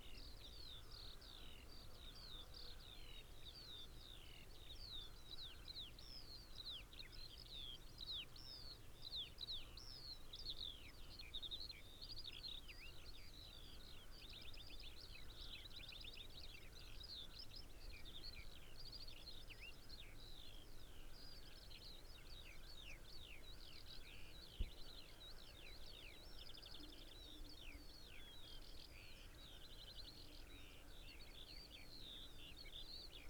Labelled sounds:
Eurasian Skylark (Alauda arvensis)
- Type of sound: song